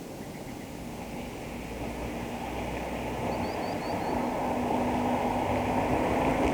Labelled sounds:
Common Sandpiper (Actitis hypoleucos)
- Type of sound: nocturnal flight call
- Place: Moeskroen, Henegouwen, Waals Gewest, Belgium
- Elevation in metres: 30
- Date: 2020-05-10 02:50